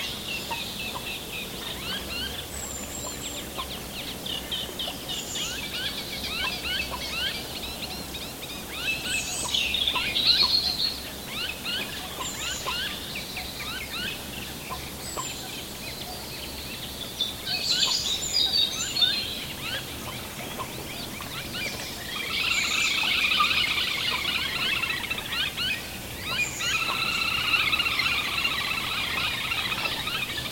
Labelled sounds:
Little Grebe (Tachybaptus ruficollis)
- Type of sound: alarm call, call
- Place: Paul do Boquilobo, Golegã, Santarém District, Portugal
- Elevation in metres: 20
- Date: 2016-04-01 08:30
- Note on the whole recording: Habitat: swampy area. A Marsh Harrier landed in the reeds and provoqued this alarm call which I'm not certain about who belongs. Many sounds poluted the recording, but I'm referring to this: 00:01